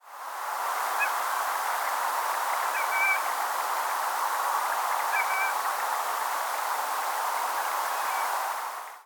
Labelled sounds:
Eurasian Coot (Fulica atra)
- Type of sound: flight call
- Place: Hägendorf, Olten, Solothurn, Switzerland
- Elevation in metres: 500
- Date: 2018-03-24 19:55